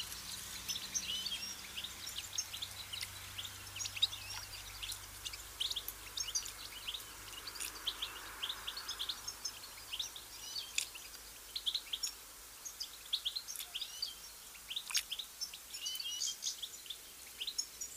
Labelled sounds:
European Goldfinch (Carduelis carduelis)